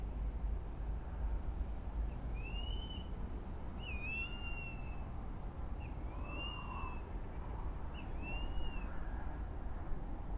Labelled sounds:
Grey Plover (Pluvialis squatarola)
- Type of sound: nocturnal flight call
- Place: Jarrow, County Durham, Great Britain, United Kingdom
- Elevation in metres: 30
- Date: 2020-09-03 23:52